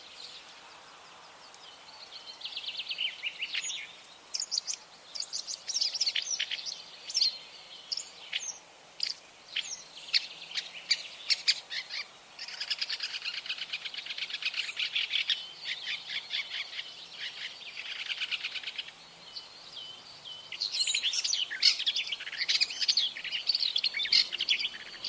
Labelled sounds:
Red-backed Shrike (Lanius collurio)